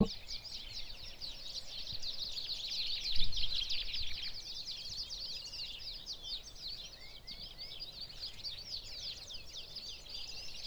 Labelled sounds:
Atlantic Canary (Serinus canaria)
- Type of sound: song
- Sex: male
- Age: adult
- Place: Regatos_Alta, Portugal
- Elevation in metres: 300
- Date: 2023-04-06 10:23